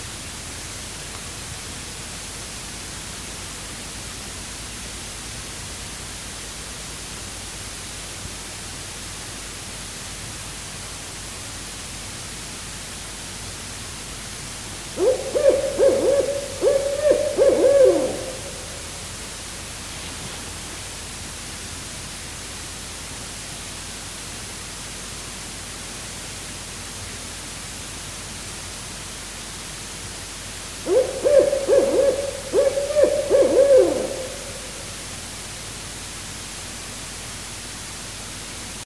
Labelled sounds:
Barred Owl (Strix varia)
- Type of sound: song